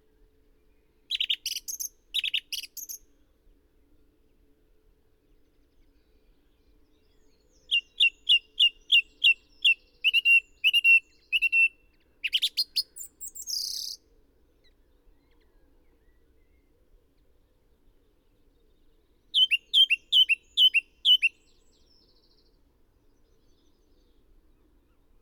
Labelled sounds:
Song Thrush (Turdus philomelos)
- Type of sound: song